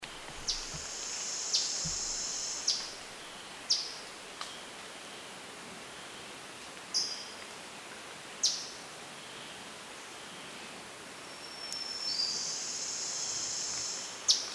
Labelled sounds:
Swainson's Warbler (Limnothlypis swainsonii)
- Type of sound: call
- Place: Schoolhouse Gap Trail, Great Smoky Mountains National Park, Tennessee, United States
- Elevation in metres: 500
- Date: 2012-05-23
- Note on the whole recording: Third male on territory about 500 meters from the trail head in a deep ravine with thick Rhododendron cover. I'd not found a bird on this territory in previous years. Call after climbing down into the ravine to try and get closer to the territory to record its song, called like this as I got close especially when I spooked a Hooded Warbler and it began calling